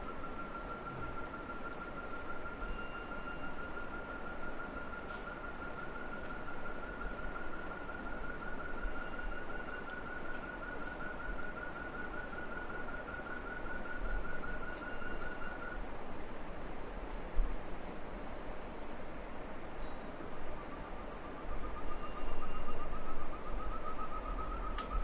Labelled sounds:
Barred Antthrush (Chamaeza mollissima)
- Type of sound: song